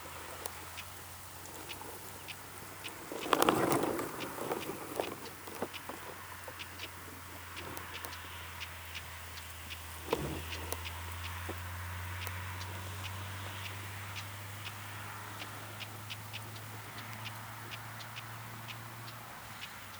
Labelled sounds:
Booted Warbler (Iduna caligata)